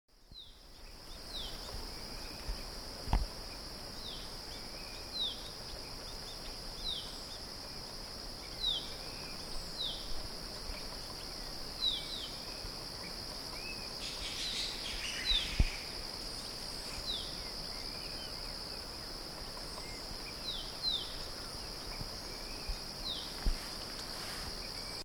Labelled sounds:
Olive Warbler (Peucedramus taeniatus)
- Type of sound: call
- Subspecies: micrus
- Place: Fince de Santa Theresa del Mogoton, Nueva Segovia, Nicaragua
- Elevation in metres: 1500
- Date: 2016-06-17 07:30